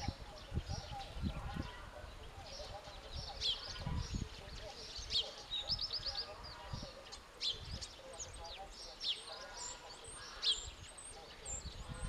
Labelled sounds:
Eurasian Tree Sparrow (Passer montanus)